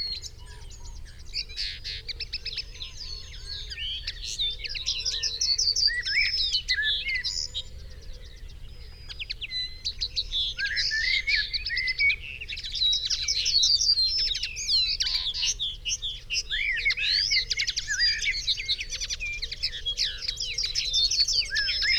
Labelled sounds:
Yellowhammer (Emberiza citrinella)
- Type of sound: song